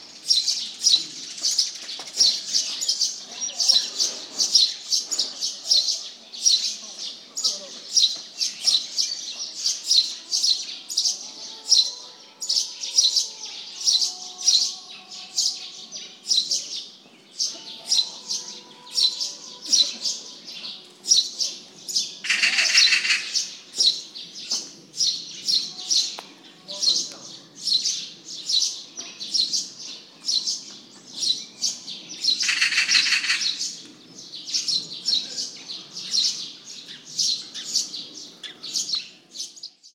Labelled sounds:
Eurasian Tree Sparrow (Passer montanus)
- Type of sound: call